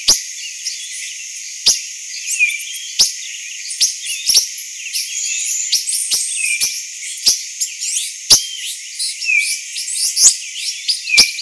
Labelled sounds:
Silver-beaked Tanager (Ramphocelus carbo)
- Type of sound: call